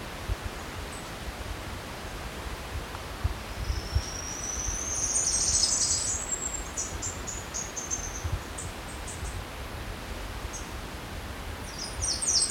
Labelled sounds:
Golden-eyed Flowerpiercer (Diglossa glauca)
- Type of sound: song